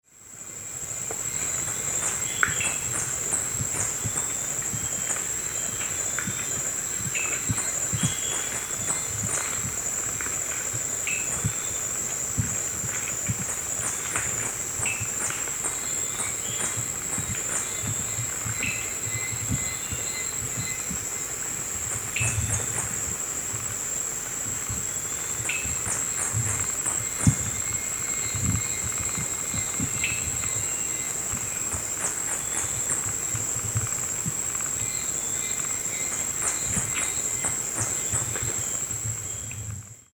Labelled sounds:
Purple-chested Hummingbird (Polyerata rosenbergi)
- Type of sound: song
- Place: Pichincha: Río Silanche N Simón Bolívar, Ecuador
- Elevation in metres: 450
- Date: 1996-01-06 17:20